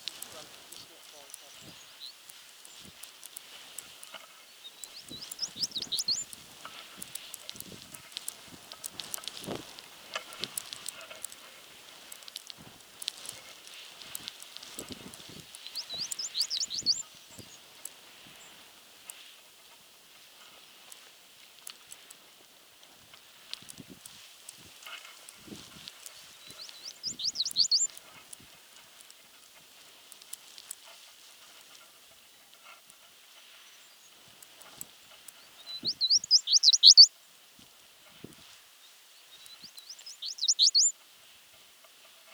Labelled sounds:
Smith's Longspur (Calcarius pictus)
- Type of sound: song